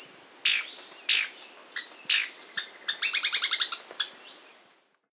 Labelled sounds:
Golden-winged Tody-Flycatcher (Poecilotriccus calopterus)
- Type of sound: call
- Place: Reserva Natural La Isla Escondida, Orito, Putumayo, Colombia
- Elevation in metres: 850
- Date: 2018-12-30 07:00
- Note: same ind. as XC449163